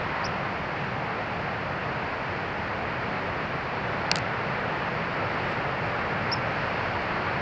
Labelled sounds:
Black Redstart (Phoenicurus ochruros)
- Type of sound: nocturnal flight call
- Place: Cost ar Reun, Ouessant, Finistère, Bretagne, France
- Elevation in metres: 20
- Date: 2019-09-26 01:00